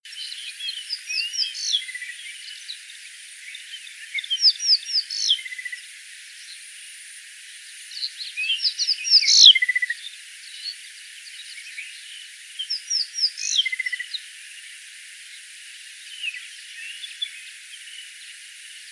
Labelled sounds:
Rattling Cisticola (Cisticola chiniana)
- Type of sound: call
- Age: adult
- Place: City of Matlosana (near Klerksdorp), Southern DC, North West, South Africa
- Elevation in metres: 1300
- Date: 2020-01-08 16:00
- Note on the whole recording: This recording is of three different birds, each within calling distance of each other. Each has a different rattle